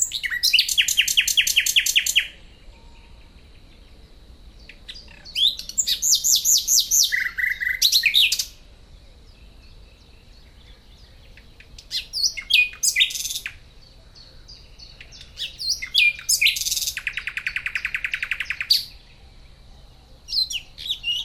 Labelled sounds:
Common Nightingale (Luscinia megarhynchos)
- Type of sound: song